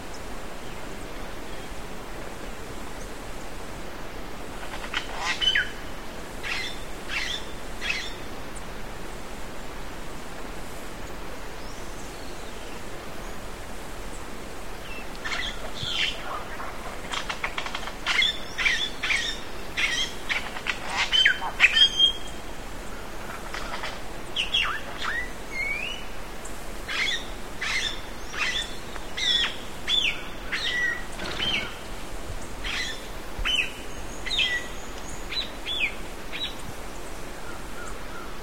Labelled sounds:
Southern Mountain Cacique (Cacicus chrysonotus)
- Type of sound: Song